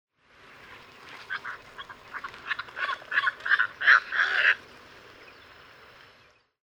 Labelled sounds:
Little Blue Heron (Egretta caerulea)
- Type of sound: flight call
- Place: Viera Wetlands, Florida, United States
- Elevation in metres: 10
- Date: 2013-12-30 09:18